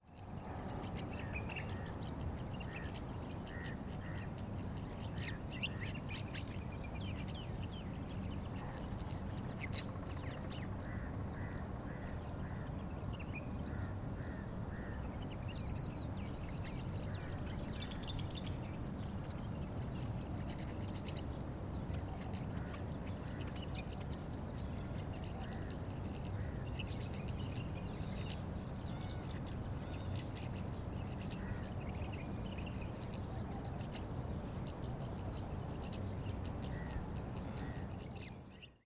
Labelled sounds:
Rosy Starling (Pastor roseus)
- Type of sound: song
- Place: Lulu Island, Abu Dhabi, United Arab Emirates
- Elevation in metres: 0
- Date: 2017-04-15 07:30
- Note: Two migrants seen, both breeding plumaged adults. One singing, giving quiet tittering song, from low, thick ghaf tree. Not visible when singing but seen before and again when stopped and flew out